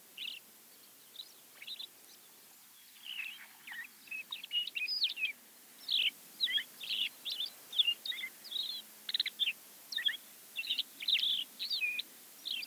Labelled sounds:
Lapland Longspur (Calcarius lapponicus)
- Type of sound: song